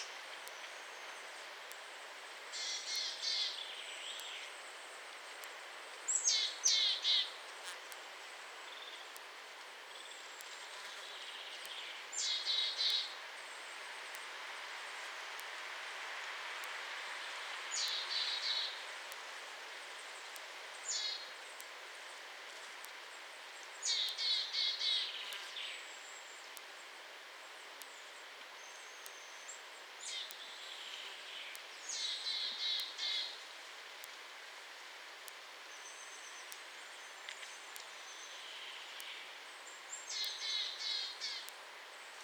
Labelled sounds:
Willow Tit (Poecile montanus)